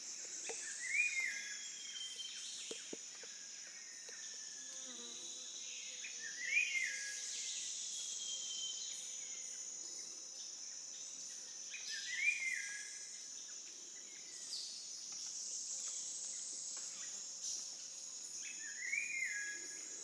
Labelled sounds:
Slate-colored Grosbeak (Saltator grossus)
- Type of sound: song
- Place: Cabo Frio, Amazonas, Brazil
- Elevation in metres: 140
- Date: 2018-06-29 06:59